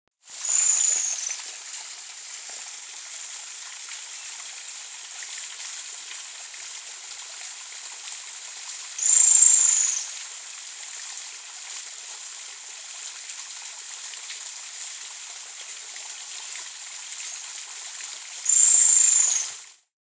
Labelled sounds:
Spotted Barbtail (Premnoplex brunnescens)
- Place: Cali, Valle del Cauca, Colombia
- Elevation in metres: 1800
- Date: 2020-12-13 07:00